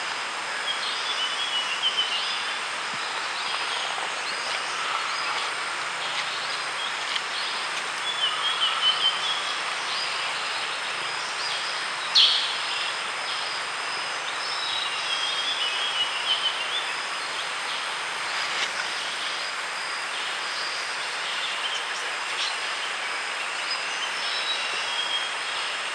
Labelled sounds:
Pale Blue Flycatcher (Cyornis unicolor)
- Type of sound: song
- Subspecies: cyanopolia
- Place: Sungai Congkak, Selangor, Malaysia
- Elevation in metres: 150
- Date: 2023-06-17 18:30